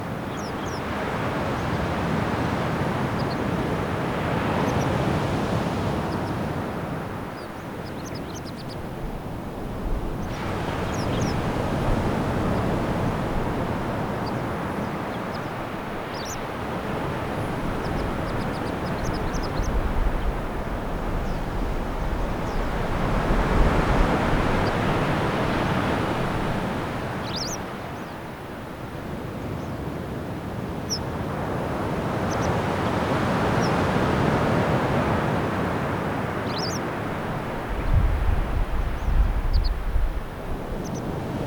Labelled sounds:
White Wagtail (Motacilla alba)
- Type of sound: call, flight call
- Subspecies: leucopsis
- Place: Taiwan, Hualien County, Taiwan Province
- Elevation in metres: 10
- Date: 2019-03-17 07:53
- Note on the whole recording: At least four types of call with one of it presumably its song by 2 individuals calling on the beach. The typical 2-noted flight call can be heard at 0:03, the 2-noted down-trending call at 0:00, the musical one-noted call at 0:16 (probably its song), a 1-noted down-trending and powerful call at 1:26. Edited: Amplify 30db. Olympus LS-14